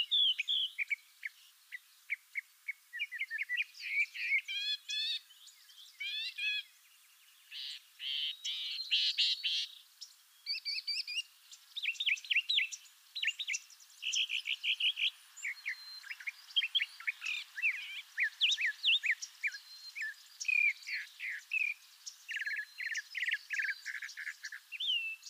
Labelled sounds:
Northern Mockingbird (Mimus polyglottos)
- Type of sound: song